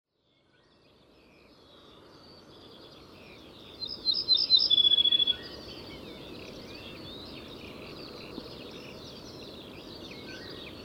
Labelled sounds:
Ortolan Bunting (Emberiza hortulana)
- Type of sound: song
- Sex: male
- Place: Wielkopolski National Park, Wielkopolskie Voivodeship, Poland
- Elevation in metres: 90
- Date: 2014-05-26 05:30
- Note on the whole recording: habitat: forest edge near crop field